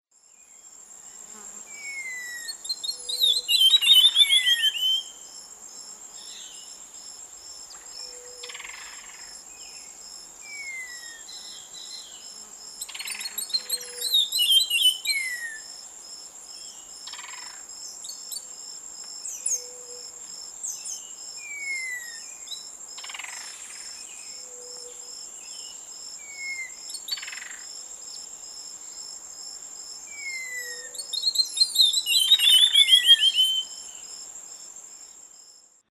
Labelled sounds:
Black-winged Saltator (Saltator atripennis)
- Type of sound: call, duet
- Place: Esmeraldas: Playa de Oro, village and vicinity, Río Santiago, Ecuador
- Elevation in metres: 60
- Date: 1996-06-21